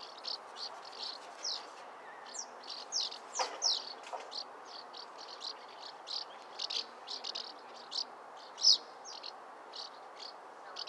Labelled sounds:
Common House Martin (Delichon urbicum)
- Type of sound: flight call